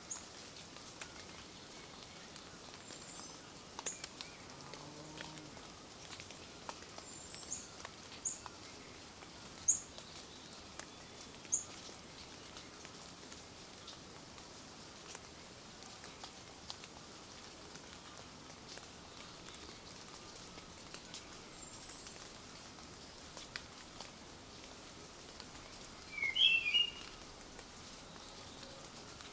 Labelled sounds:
Blue-fronted Robin (Cinclidium frontale)
- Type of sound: song